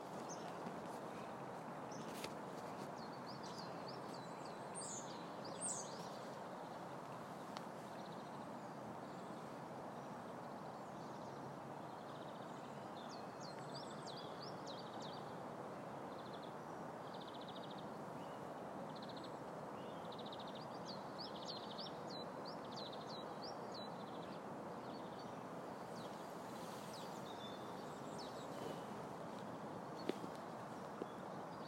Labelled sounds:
Common Chiffchaff (Phylloscopus collybita)
- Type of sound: aberrant, song
- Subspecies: unknown
- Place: Great Britain (near Oxford), Oxfordshire, England, United Kingdom
- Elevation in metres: 70
- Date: 2021-03-25 07:00